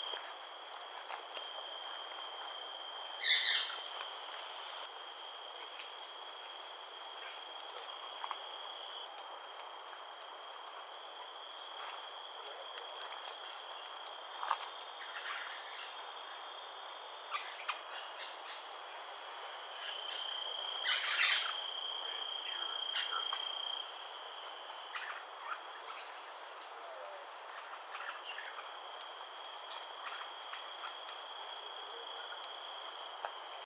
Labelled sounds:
Blood-eared Parakeet (Pyrrhura hoematotis)
- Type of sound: call